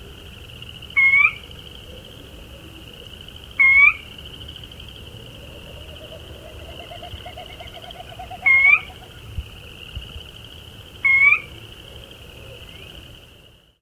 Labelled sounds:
Sora (Porzana carolina)
- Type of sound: call